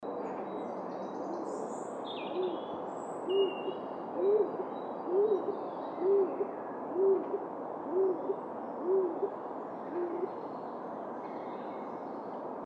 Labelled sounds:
Stock Dove (Columba oenas)
- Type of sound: call
- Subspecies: oenas
- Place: Hartley Woods, Sevenoaks District, Kent, England, United Kingdom
- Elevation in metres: 90
- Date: 2018-05-08 07:55
- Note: ID based on comparisons, e.g. XC188271